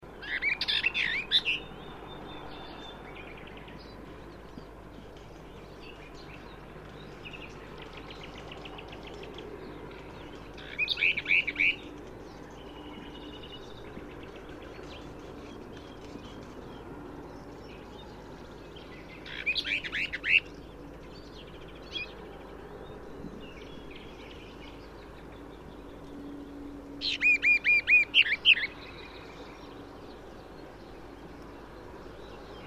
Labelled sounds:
Western Orphean Warbler (Curruca hortensis)
- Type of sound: song
- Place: Plans de la Vinya nova, Collbató, Catalunya, Spain
- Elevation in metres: 440
- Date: 2015-05-23 06:52